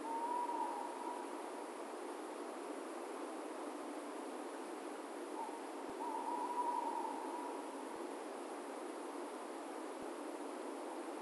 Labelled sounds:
Tawny Owl (Strix aluco)